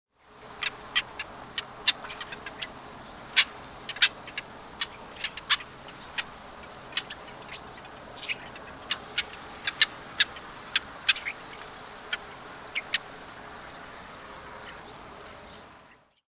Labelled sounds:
Brewer's Blackbird (Euphagus cyanocephalus)
- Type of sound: flight call
- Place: Dell City and surrounding agriculture area, Hudspeth County, Texas, United States
- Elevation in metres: 1100
- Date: 2017-12-22 10:30